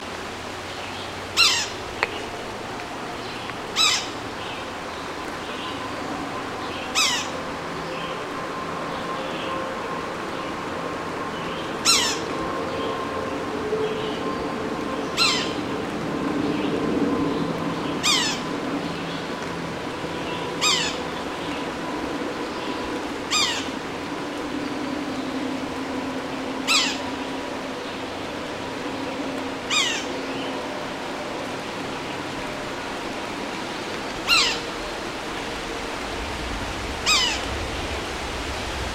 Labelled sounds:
Yellow-bellied Sapsucker (Sphyrapicus varius)
- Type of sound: call
- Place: Torsey Pond Nature Preserve, Readfield, Kennebec County, Maine, United States
- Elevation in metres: 100
- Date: 2016-06-16 11:00
- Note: Recorded in a wet, mixed northern hardwood forest shortly after light rain. The bird was near a nest hole although I didn't realize that at the time I obtained the recording. Sounds from a nearby highway and from wind are also audible. Equipment: Sony PCM-M10 and a Sennheiser ME67. Edits to the file: trimmed and normalized to -3 dB